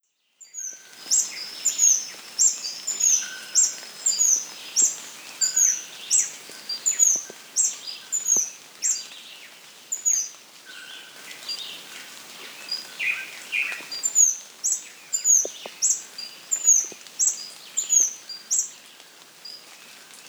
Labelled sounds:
Scale-throated Hermit (Phaethornis eurynome)
- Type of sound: song
- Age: adult, uncertain
- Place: Estrada da Graciosa, Paraná state, Brazil
- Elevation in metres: 850
- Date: 2020-11-21 08:00